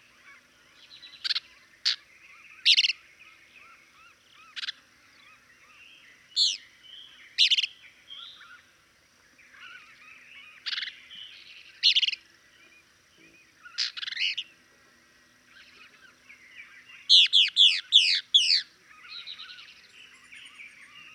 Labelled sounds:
Plain-crested Elaenia (Elaenia cristata)
- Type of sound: song